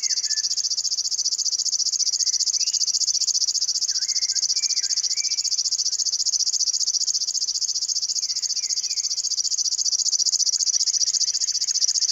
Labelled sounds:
River Warbler (Locustella fluviatilis)
- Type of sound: song